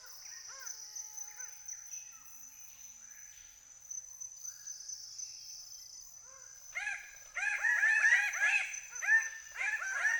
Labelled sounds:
Red Bird-of-paradise (Paradisaea rubra)
- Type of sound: song